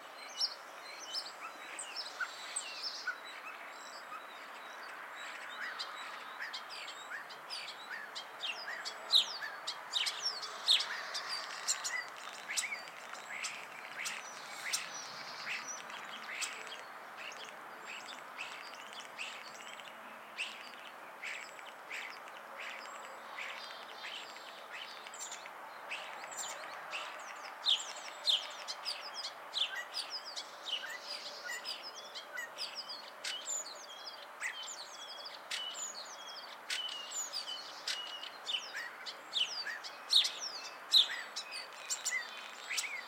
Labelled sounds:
Common Starling (Sturnus vulgaris)
- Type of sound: song